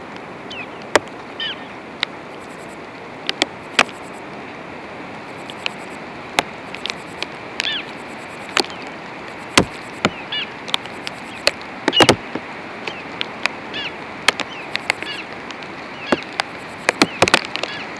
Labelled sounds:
Ruddy Turnstone (Arenaria interpres)
- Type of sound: flight call, nocturnal flight call
- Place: Ouessant, Finistère, Bretagne, France
- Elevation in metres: 30
- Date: 2020-08-17 01:00